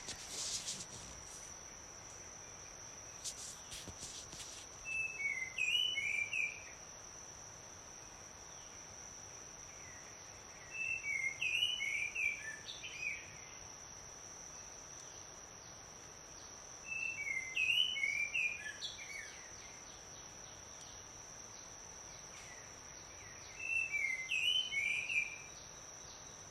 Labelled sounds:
Abyssinian Ground Thrush (Geokichla piaggiae)
- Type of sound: song
- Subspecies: tanganjicae
- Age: adult
- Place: Buhoma2, Bwindi Impenetrable Forest, Uganda
- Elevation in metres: 1500
- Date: 2020-02-13 16:00